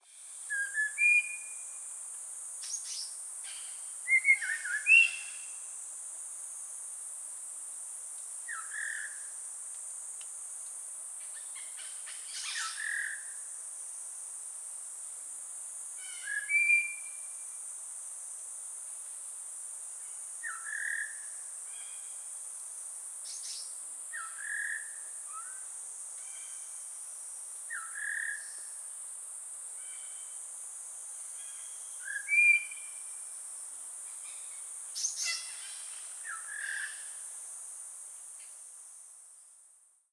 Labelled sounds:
Andaman Shama (Copsychus albiventris)
- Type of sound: subsong
- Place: Kala Pathar, Andaman and Nicobar Islands, India
- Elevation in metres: 80
- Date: 2022-12-16 13:30